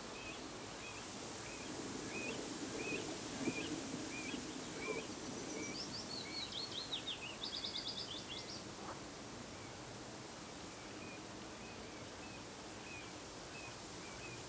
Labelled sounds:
Little Ringed Plover (Charadrius dubius)